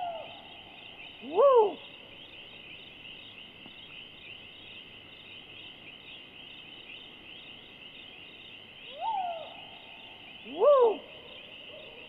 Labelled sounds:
African Wood Owl (Strix woodfordii)